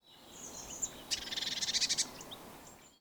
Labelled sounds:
Eurasian Blue Tit (Cyanistes caeruleus)
- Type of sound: call
- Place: Cordes-sur-Ciel, Tarn, Occitanie, France
- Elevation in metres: 180
- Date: 2016-10-09 11:30